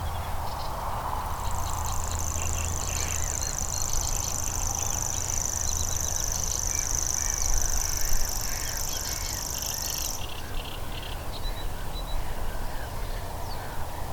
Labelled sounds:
Common Grasshopper Warbler (Locustella naevia)
- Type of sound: song
- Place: Kyrkbytjärn, Falun, Sweden
- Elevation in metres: 110
- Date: 2018-05-27 01:30